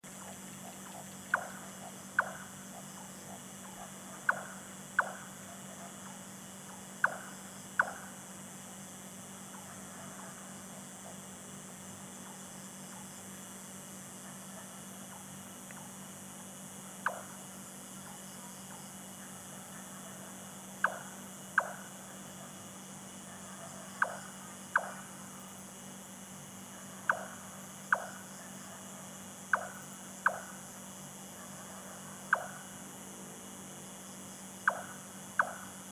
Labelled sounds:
Large-tailed Nightjar (Caprimulgus macrurus)
- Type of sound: call
- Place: ตำบล บางม่วง, อำเภอ ตะกั่วป่า, พังงา, Thailand
- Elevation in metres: 10
- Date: 2019-02-26 21:12